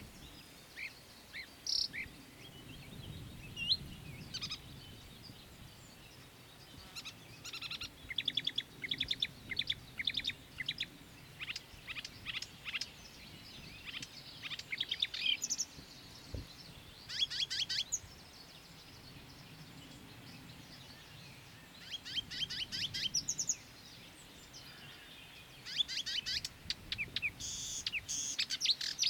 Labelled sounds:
Marsh Warbler (Acrocephalus palustris)
- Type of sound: song